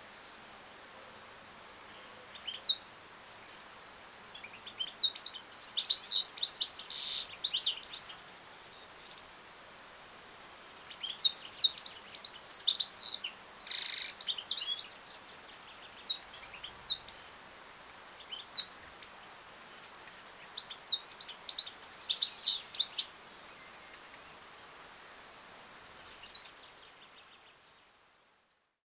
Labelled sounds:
European Goldfinch (Carduelis carduelis)